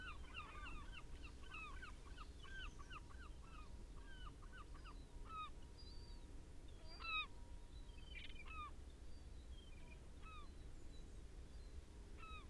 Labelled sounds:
European Herring Gull (Larus argentatus)
- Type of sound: call, flight call
- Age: adult, juvenile
- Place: Ryedale District (near West Lutton), North Yorkshire, England, United Kingdom
- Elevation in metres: 90
- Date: 2021-08-18 07:58
- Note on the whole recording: Herring gull call ... not edited ... background noise